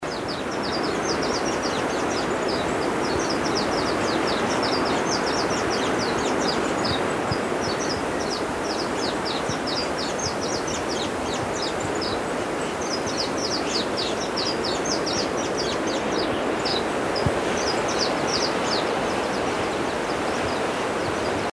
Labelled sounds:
Chestnut-bellied Flowerpiercer (Diglossa gloriosissima)
- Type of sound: song
- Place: Antioquia: Páramo de Frontino, Colombia
- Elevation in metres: 3500
- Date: 2004-08-08 07:30
- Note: Came in after playback. Tape ref. B 288-305